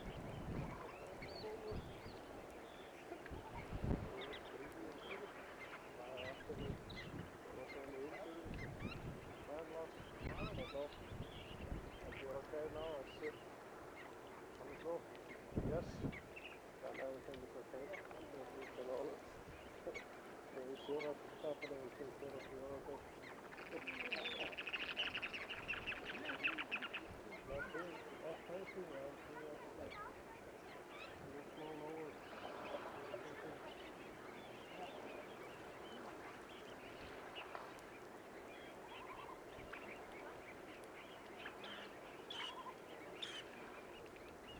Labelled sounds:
Dunlin (Calidris alpina)